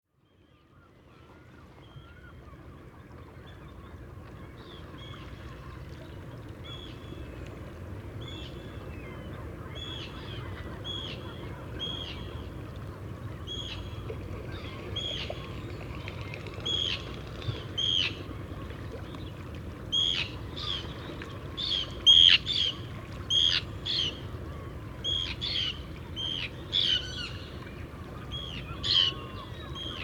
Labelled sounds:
Arctic Tern (Sterna paradisaea)
- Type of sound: song
- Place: Rihtniemi, Pyhäranta, Southwestern Finland, Finland
- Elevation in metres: 0
- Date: 2007-07-03 06:00